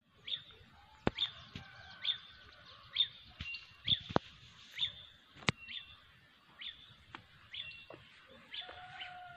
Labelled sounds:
Lesser Honeyguide (Indicator minor)
- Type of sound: song
- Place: Oldonyosambu, Arusha, Tanzania
- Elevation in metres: 1800
- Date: 2020-10-18 9:28
- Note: an individual seen preening on a dry branch of a yellow bark vachelia tree,calling for like 13 secs stopping briefly to preen again